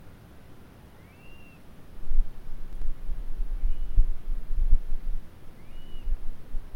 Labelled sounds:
Eurasian Stone-curlew (Burhinus oedicnemus)
- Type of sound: call
- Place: Noailles, Tarn, Occitanie, France
- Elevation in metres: 260
- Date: 2019-02-24 05:00